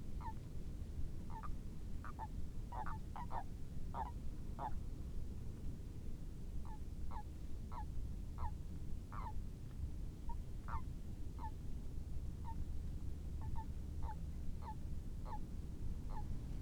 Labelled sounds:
Common Toad (Bufo bufo)
- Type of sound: advertisement call